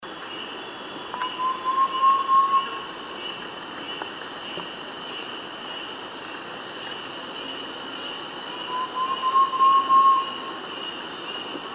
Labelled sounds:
Tapajos Antpitta (Myrmothera subcanescens)
- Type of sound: song
- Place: Parque Nacional da Amazônia, Brazil
- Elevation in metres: 90
- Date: 2000-09-05 10:55
- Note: Rodovia Transamazônica - terra firme forest